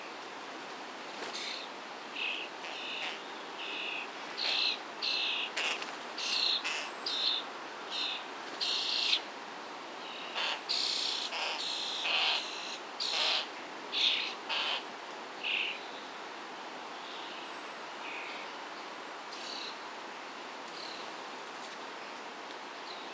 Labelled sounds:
Common Starling (Sturnus vulgaris)
- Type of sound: alarm call, begging call, hatchling or nestling
- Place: Gemeinde Schlins (near Schlins), Feldkirch, Vorarlberg, Austria
- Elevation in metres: 550
- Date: 2021-06-25 09:00